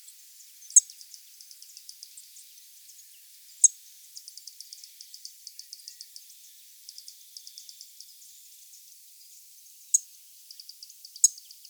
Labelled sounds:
Striped Sparrow (Oriturus superciliosus)
- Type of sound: call
- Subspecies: superciliosus
- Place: Milpa Alta (near Ciudad de México), Ciudad de México, Mexico
- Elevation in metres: 2800
- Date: 2020-08-09 07:00